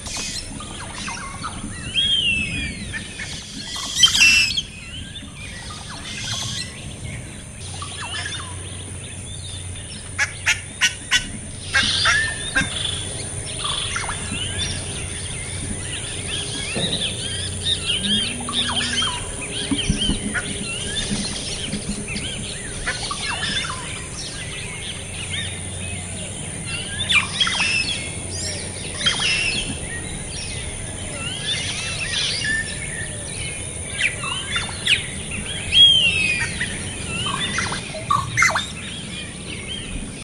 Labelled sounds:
Yellow-rumped Cacique (Cacicus cela)
- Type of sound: call